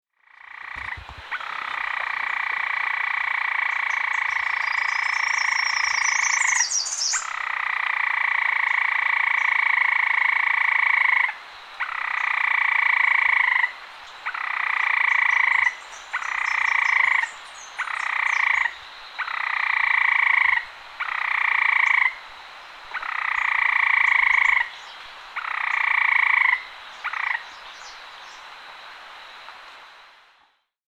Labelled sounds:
Stiles's Tapaculo (Scytalopus stilesi)
- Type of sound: song
- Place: La Romera near Medellin, Antioquia, Colombia
- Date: 2011-02-05 06:30